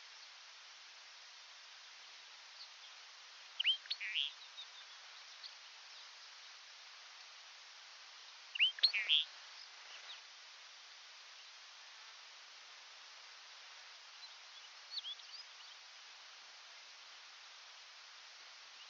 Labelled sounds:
Rudd's Lark (Heteromirafra ruddi)